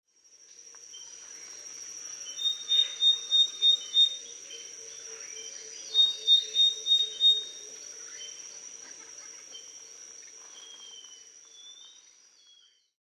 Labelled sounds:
Red-cheeked Wattle-eye (Platysteira blissetti)
- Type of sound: song
- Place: Kakum NP, Ghana
- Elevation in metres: 140
- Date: 2017-11-06 07:06